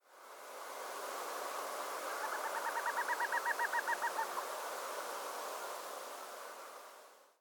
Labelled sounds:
Common Cuckoo (Cuculus canorus)
- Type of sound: nocturnal flight call
- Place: Tarnos, Landes, Nouvelle-Aquitaine, France
- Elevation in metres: 40
- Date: 2020-06-21 01:00